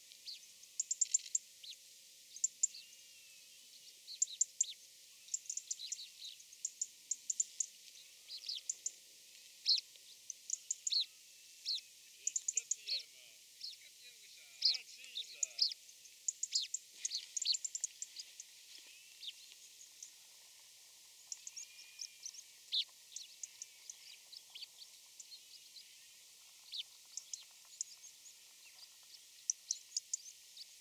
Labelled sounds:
Richard's Pipit (Anthus richardi)
- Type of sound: flight call